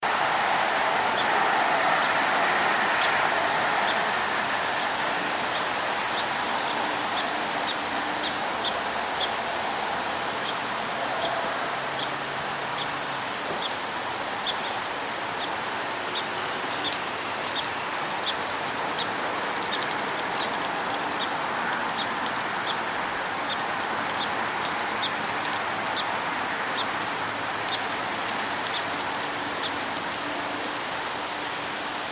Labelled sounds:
Song Sparrow (Melospiza melodia)
- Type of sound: call, flight call
- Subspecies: melodia
- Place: Yard, Croton, New York, United States
- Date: 2013-11-03 8:30